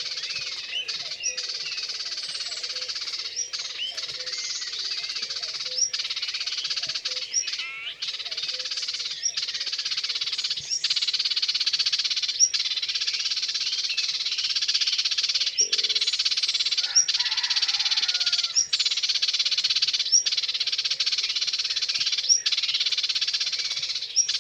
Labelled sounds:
Melodious Warbler (Hippolais polyglotta)